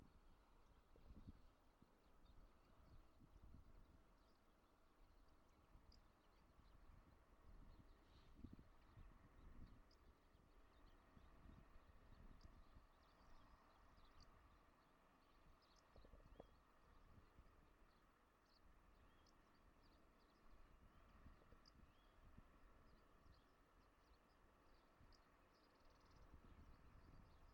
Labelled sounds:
Corn Bunting (Emberiza calandra)
- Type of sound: call
- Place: Auchnagatt, Aberdeenshire, Scotland, United Kingdom
- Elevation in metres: 70
- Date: 2016-11-09 08:00